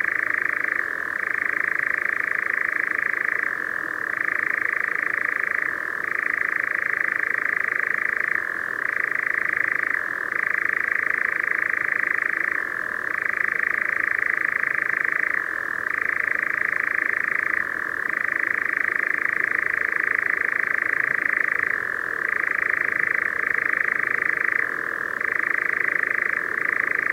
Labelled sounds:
European Nightjar (Caprimulgus europaeus)